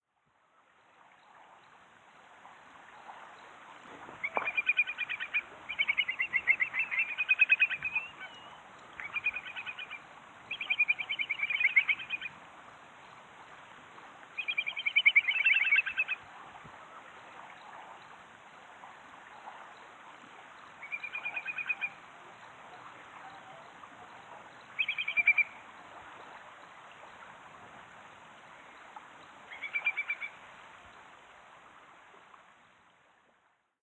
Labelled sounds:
Eurasian Whimbrel (Numenius phaeopus)
- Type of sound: flight call
- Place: Iwik, Mauritania
- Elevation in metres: 0
- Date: 2017-01-21 20:52